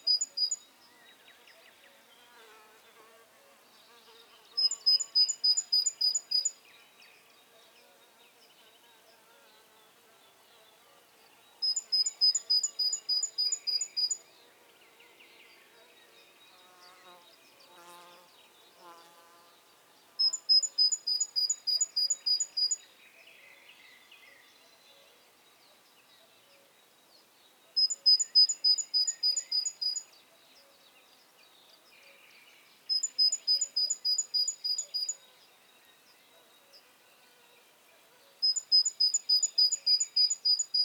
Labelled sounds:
Great Tit (Parus major)
- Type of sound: song